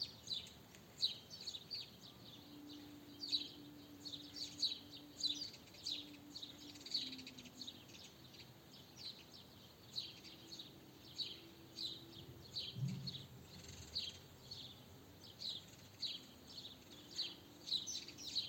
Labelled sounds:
House Sparrow (Passer domesticus)
- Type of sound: call